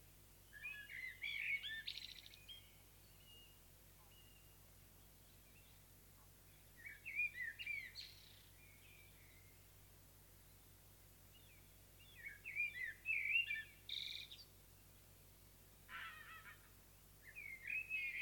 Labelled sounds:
Common Blackbird (Turdus merula)
- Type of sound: dawn song